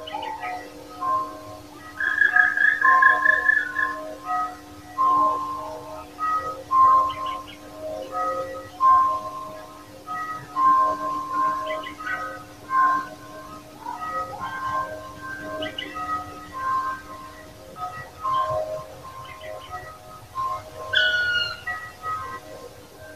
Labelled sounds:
Black Woodpecker (Dryocopus martius)